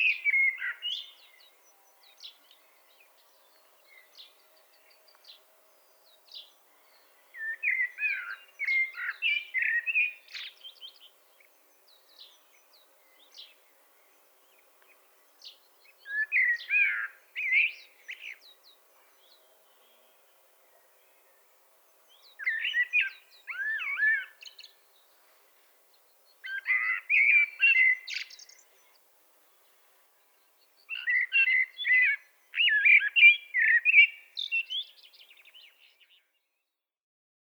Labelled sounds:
Common Blackbird (Turdus merula)
- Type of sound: song